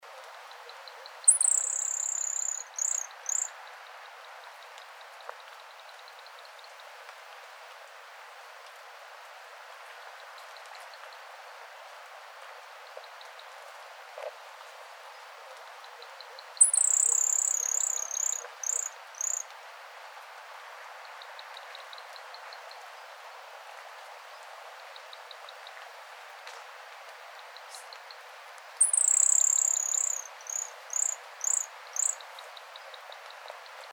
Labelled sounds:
Kalinowski's Chat-Tyrant (Silvicultrix spodionota)
- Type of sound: song
- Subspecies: boliviana
- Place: Chuspipata, La Paz, Bolivia
- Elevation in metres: 3000
- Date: 2009-09-24 14:00
- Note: Response to playback from a bird in short-stature treeline humid forest on steep slope. Showed well